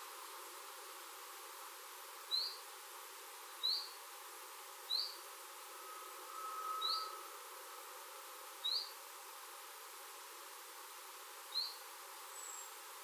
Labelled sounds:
Common Chiffchaff (Phylloscopus collybita)
- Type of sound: call